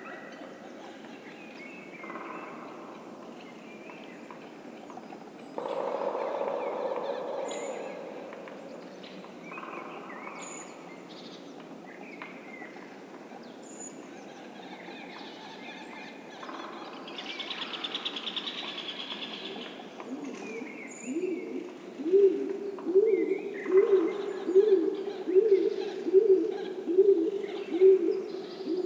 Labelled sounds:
Stock Dove (Columba oenas)
- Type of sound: song